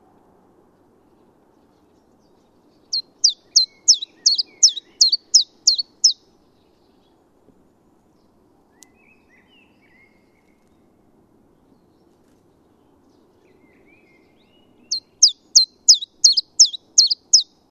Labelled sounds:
Common Chiffchaff (Phylloscopus collybita)
- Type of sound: song